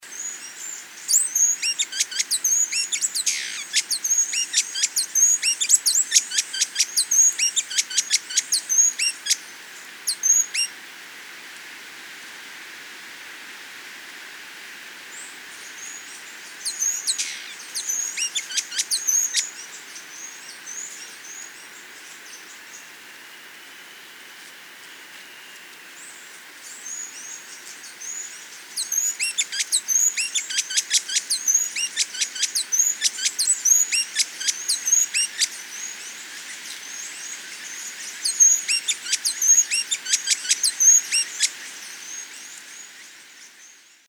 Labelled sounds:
Dusky-throated Hermit (Phaethornis squalidus)
- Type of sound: song
- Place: Parque Nacional da Serra dos Órgãos. Vale do Garrafão, Brazil
- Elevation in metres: 500
- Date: 2002-09-13 07:58
- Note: Secondary submontane forest with open understorey. Several birds were singing in a lek, perched low on small bushes or fallen branches